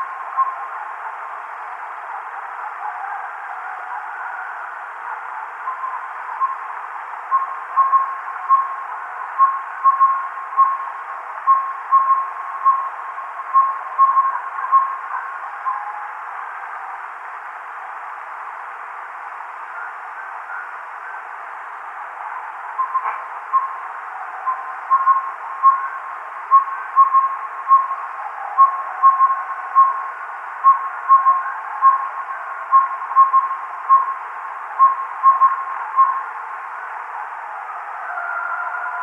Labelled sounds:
Collared Owlet (Taenioptynx brodiei)
- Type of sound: song